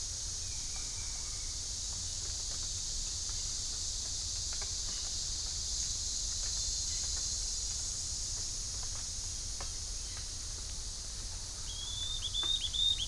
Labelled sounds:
Spotted Antbird (Hylophylax naevioides)